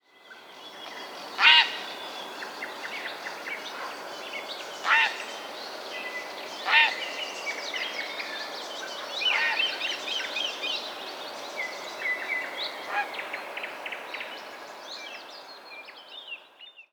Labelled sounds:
Grey Heron (Ardea cinerea)
- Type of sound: flight call
- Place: Viikki-Vanhankaupunginlahti, Helsinki, Uusimaa, Finland
- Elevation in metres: 0
- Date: 2021-05-17 04:50